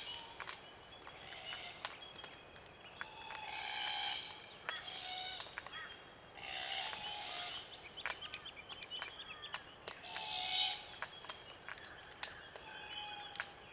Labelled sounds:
Glossy Black Cockatoo (Calyptorhynchus lathami)
- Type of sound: call